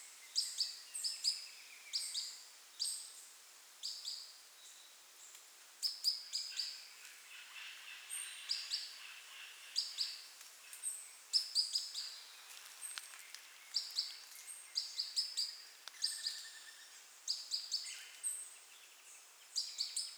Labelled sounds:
Scaled Antbird (Drymophila squamata)
- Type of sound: call